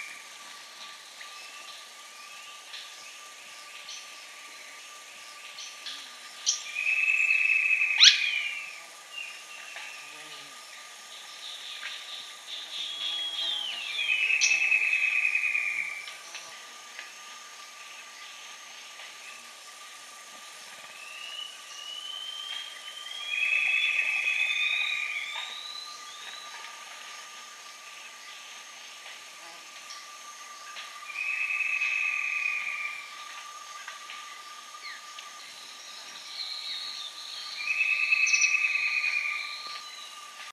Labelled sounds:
Tapajos Fire-eye (Pyriglena similis)
- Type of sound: song